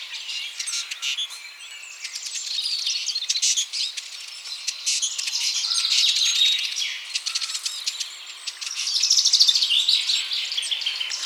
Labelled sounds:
Eurasian Siskin (Spinus spinus)
- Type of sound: call, flight call
- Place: Włodawa (near Wlodawa), włodawski, lubelskie, Poland
- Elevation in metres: 160
- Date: 2019-03-23 07:00